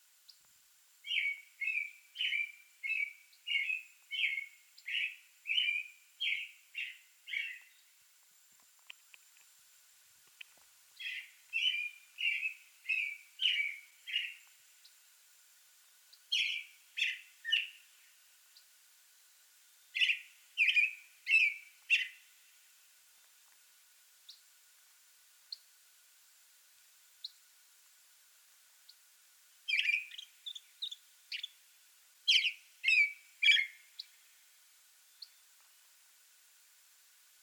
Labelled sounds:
American Robin (Turdus migratorius)
- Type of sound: song